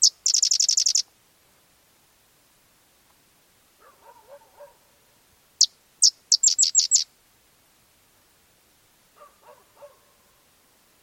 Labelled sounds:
Sedge Wren (Cistothorus stellaris)
- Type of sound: song